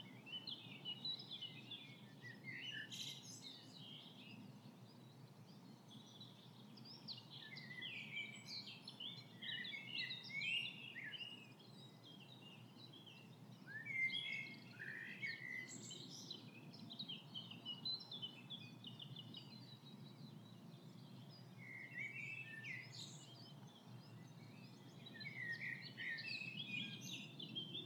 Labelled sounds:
Common Blackbird (Turdus merula)
- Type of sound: song